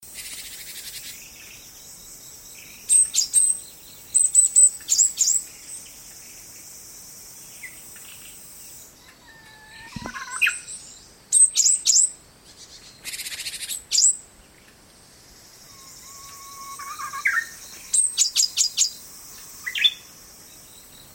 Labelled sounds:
Japanese Tit (Parus minor)
- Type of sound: alarm call
- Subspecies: okinawae
- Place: Kunigami, Okinawa Prefecture, Japan
- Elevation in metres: 240
- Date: 2014-08-10 08:00
- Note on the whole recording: 2 birds scolding